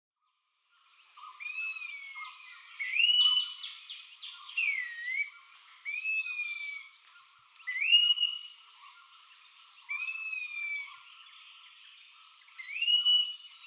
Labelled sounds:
Streaked Wren-Babbler (Gypsophila brevicaudata)
- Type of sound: song
- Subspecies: brevicaudata
- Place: Tambon Khlong Nam Lai, Amphoe Khlong Lan, Chang Wat Kamphaeng Phet, Thailand
- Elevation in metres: 1300
- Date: 2016-02-19 07:30